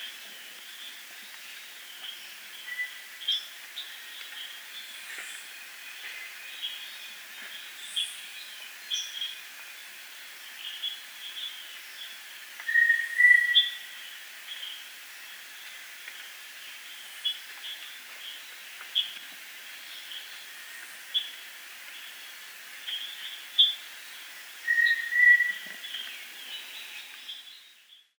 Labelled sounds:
Rufous-breasted Antthrush (Formicarius rufipectus)
- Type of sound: song